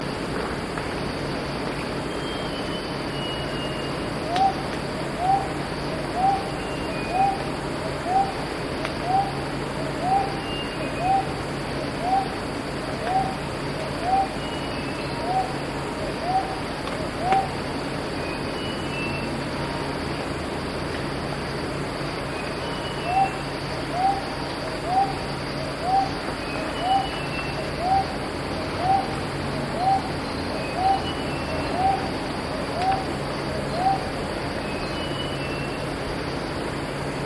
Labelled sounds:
Sultan's Cuckoo-Dove (Macropygia doreya)
- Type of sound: song
- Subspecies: doreya
- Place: Darnell Ridge, Freeport, Papua, Indonesia
- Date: 2002-04-11 06:25